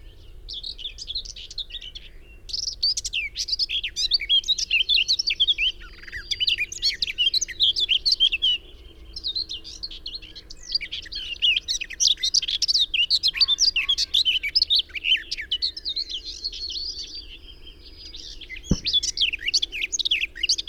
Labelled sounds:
Garden Warbler (Sylvia borin)
- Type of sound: song